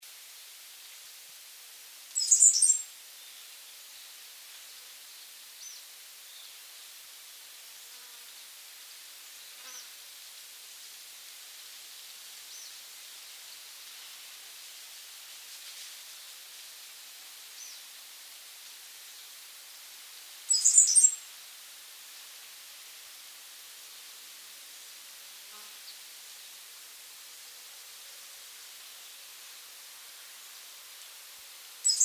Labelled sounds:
Sooty Grassquit (Asemospiza fuliginosa)
- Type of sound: song
- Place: Ubajara, CE. IBAMA reserve, Brazil
- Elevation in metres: 900
- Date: 1998-03-11 08:29